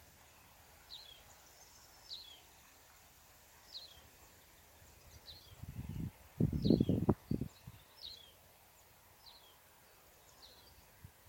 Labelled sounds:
Tawny Pipit (Anthus campestris)
- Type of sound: song
- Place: Aéroport de Bastia Poretta (near Borgo), Haute-Corse, Corse, France
- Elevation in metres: 0
- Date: 2019-05-06 16:00